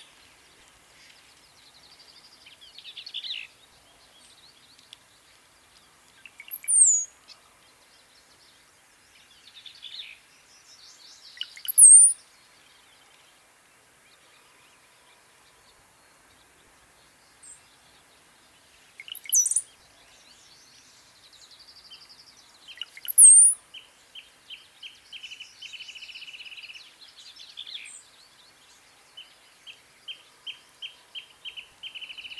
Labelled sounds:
Brown-headed Cowbird (Molothrus ater)
- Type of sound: song